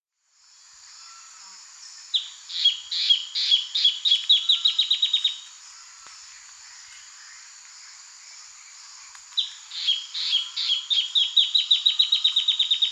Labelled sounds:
Striated Antbird (Drymophila devillei)
- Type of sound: song
- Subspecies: devillei